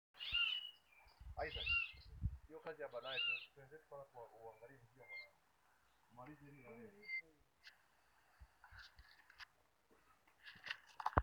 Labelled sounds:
Green-backed Woodpecker (Campethera cailliautii)
- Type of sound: call
- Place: mlaga, rubondo island Np, Tanzania
- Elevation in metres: 1100
- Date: 2019-06-11 10:50
- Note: a single bird seen feeding on insects